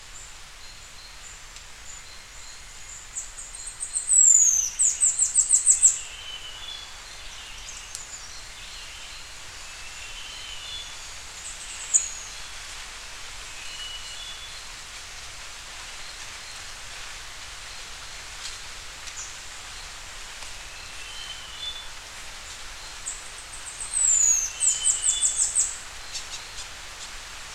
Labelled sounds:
Montane Woodcreeper (Lepidocolaptes lacrymiger)
- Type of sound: song
- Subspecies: aequatorialis
- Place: San Isidro lodge, Napo, Ecuador
- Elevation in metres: 1800
- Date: 2006-02-14 11:00
- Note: ID certainty 100%. (Archiv. tape 191 side B track 33 seq. B)